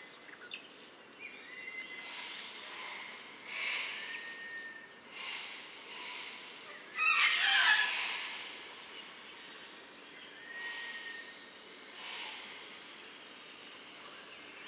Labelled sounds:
Fan-tailed Cuckoo (Cacomantis flabelliformis)
- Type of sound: song